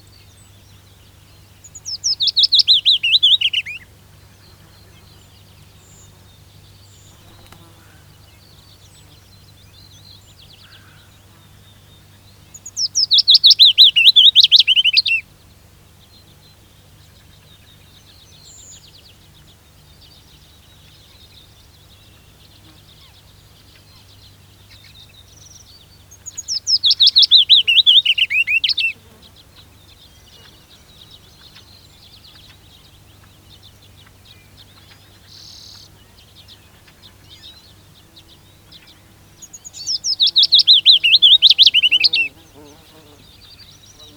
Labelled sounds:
Willow Warbler (Phylloscopus trochilus)
- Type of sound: song